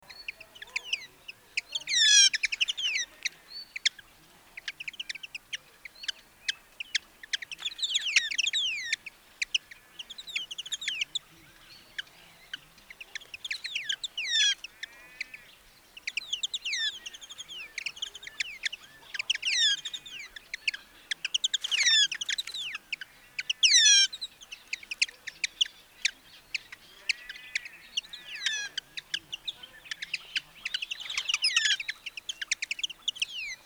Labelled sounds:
Rufous Chatterer (Argya rubiginosa)
- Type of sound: call
- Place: Afar Plains, Ethiopia
- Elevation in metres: 950
- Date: 2014-12-22 07:30
- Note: song and calls from the same group as in XC209977, in response to playback